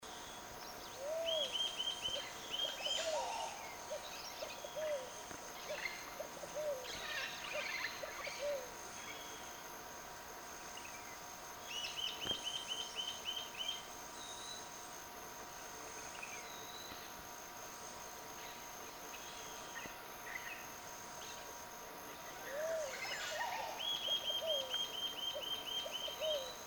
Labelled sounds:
Red-billed Pigeon (Patagioenas flavirostris)
- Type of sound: song
- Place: Rio Bravo Research Area, Orange Walk Dist., Belize
- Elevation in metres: 100
- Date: 1994-03-10